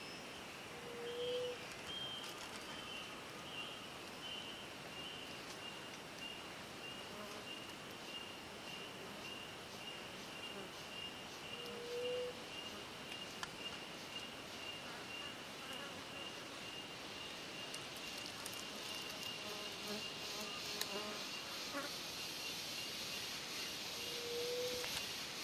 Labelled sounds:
White-tipped Dove (Leptotila verreauxi)
- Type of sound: song
- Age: adult
- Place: Fazenda São Miguel, Itajá, Goiás, Brazil
- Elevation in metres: 550
- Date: 2023-10-21 11:10
- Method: in the hand